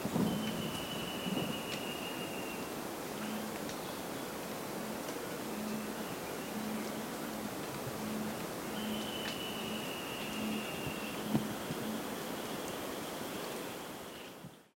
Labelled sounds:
Red-ruffed Fruitcrow (Pyroderus scutatus)
- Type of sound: song